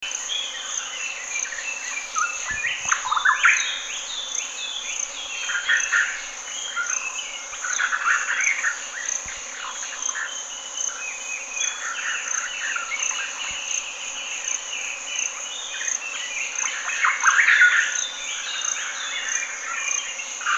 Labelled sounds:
Eastern Nicator (Nicator gularis)
- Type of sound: song
- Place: Mokwazi Forest, nr Chibaka, Nkhata Bay, Northern Region, Malawi
- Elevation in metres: 600
- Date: 2015-12-03 06:12